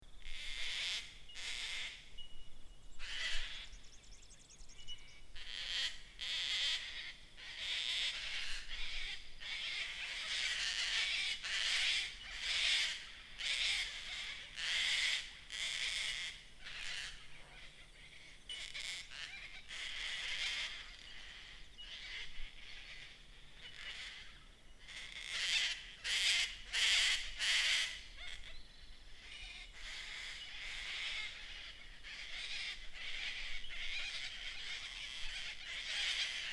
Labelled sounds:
Gang-gang Cockatoo (Callocephalon fimbriatum)
- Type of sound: call, flight call
- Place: Glenorie, New South Wales, Australia
- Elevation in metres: 10
- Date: 2012-12-10 07:30